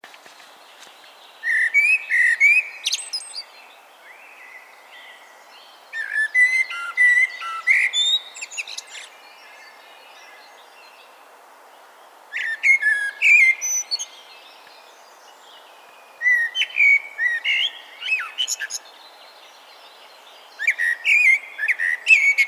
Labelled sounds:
Common Blackbird (Turdus merula)
- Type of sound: call, song
- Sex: male
- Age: adult
- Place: Bürgerbusch, forest north of Highway, Germany
- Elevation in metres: 100
- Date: 2021-04-15 08:37